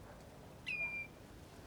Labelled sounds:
Common Redshank (Tringa totanus)
- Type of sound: call
- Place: Gmina Rydzyna (near Dąbcze), leszczyński, wielkopolskie, Poland
- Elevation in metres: 90
- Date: 2020-08-14 18:30